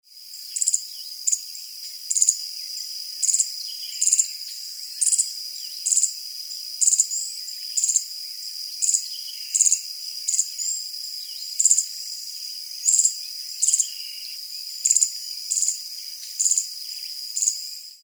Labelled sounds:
Olive Spinetail (Cranioleuca obsoleta)
- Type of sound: call
- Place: Santa Ines, San Rafael, Itapua, Paraguay